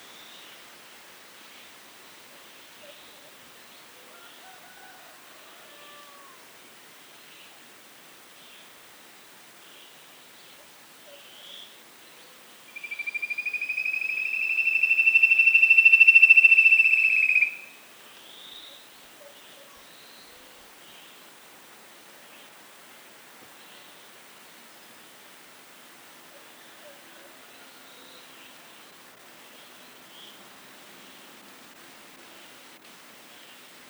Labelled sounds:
Spot-backed Antshrike (Hypoedaleus guttatus)
- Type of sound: song